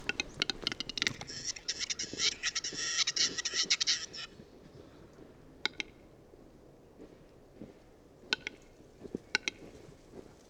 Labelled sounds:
Western Capercaillie (Tetrao urogallus)
- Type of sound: song
- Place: Bellefontaine, Jura, Bourgogne-Franche-Comté, France
- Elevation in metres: 1300
- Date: 2021-04-19 06:30